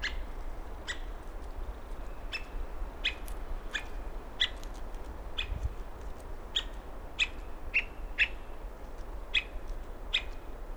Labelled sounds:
Eurasian Three-toed Woodpecker (Picoides tridactylus)
- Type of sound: alarm call